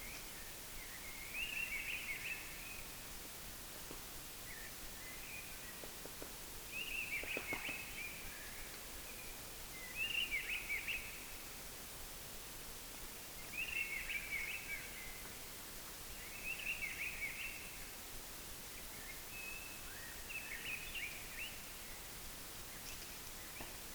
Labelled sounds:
Great Spotted Woodpecker (Dendrocopos major)
- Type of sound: drumming